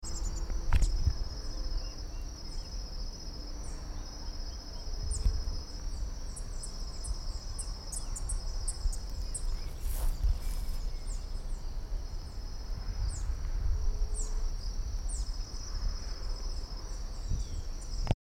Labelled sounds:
Guira Tanager (Hemithraupis guira)
- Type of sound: song
- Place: Iporá, State of Goiás, Brazil
- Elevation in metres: 600
- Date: 2015-09-18 07:26